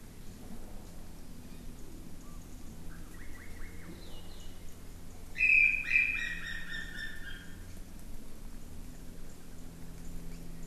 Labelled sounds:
Brown Tinamou (Crypturellus obsoletus)
- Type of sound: song